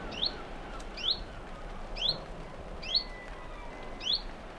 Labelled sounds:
Common Chiffchaff (Phylloscopus collybita)
- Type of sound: call
- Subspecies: collybita
- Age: adult
- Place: St Hilda's Road, Hythe, Kent, England, United Kingdom
- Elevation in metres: 10
- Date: 2023-03-07 13:00